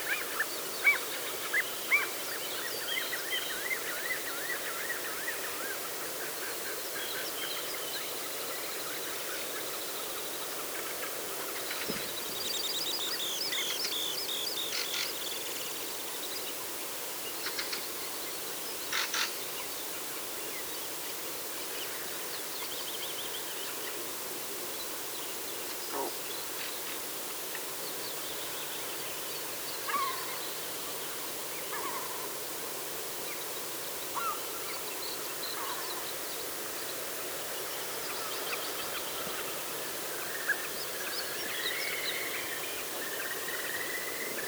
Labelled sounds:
Temminck's Stint (Calidris temminckii)